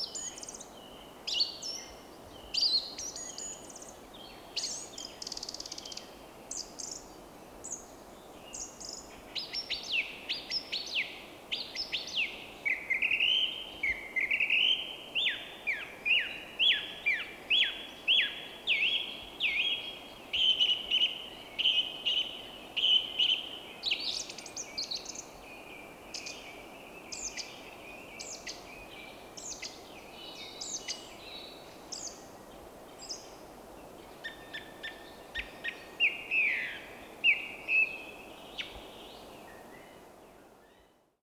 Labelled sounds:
Song Thrush (Turdus philomelos)
- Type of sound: song